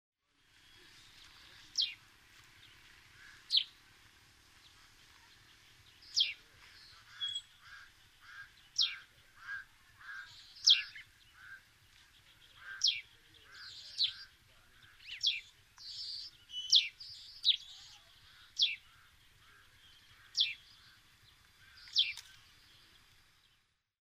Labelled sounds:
Northern Grey-headed Sparrow (Passer griseus)